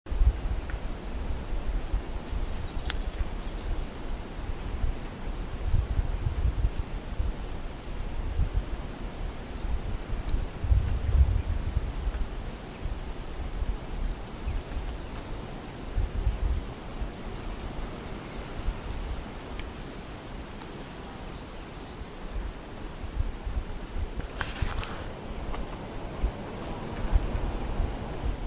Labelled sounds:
Masked Flowerpiercer (Diglossa cyanea)
- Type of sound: song
- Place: Reserva Natural Mesenia - Paramillo, Colombia
- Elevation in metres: 2400
- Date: 2012-02-15 10:11